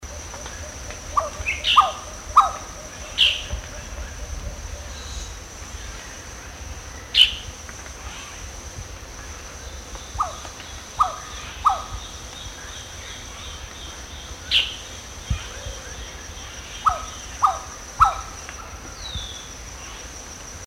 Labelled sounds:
Makira Honeyeater (Meliarchus sclateri)
- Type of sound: call
- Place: Solomon Islands lower Baranaigasi Ridge, Makira, Solomon Islands
- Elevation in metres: 350
- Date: 2006-12-08 10:10